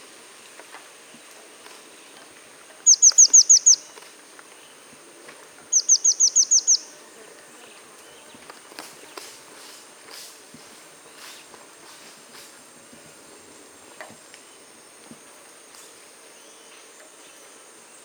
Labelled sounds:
Inambari Gnatcatcher (Polioptila attenboroughi)
- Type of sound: song